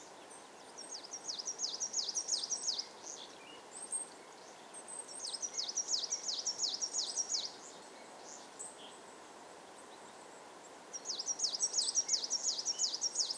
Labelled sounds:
Coal Tit (Periparus ater)